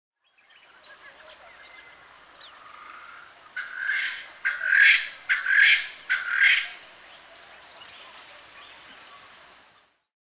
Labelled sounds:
Double-spurred Spurfowl (Pternistis bicalcaratus)
- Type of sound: call
- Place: Farasutu Forest, Gambia
- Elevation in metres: 10
- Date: 2018-06-20 09:30